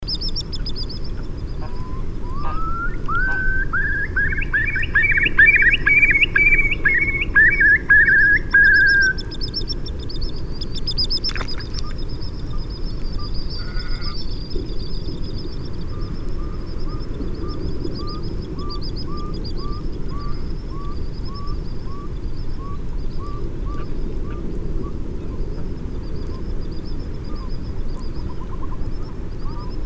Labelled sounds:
Eurasian Curlew (Numenius arquata)
- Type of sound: call, flight call, song
- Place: Dervaig, Argyll and Bute, Scotland, United Kingdom
- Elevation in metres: 0
- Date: 2009-04-27 21:33